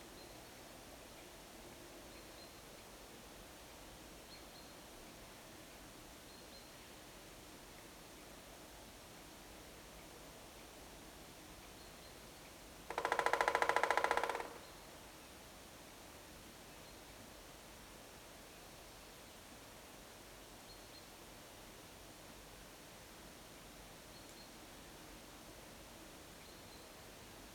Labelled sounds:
Eurasian Three-toed Woodpecker (Picoides tridactylus)
- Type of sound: drumming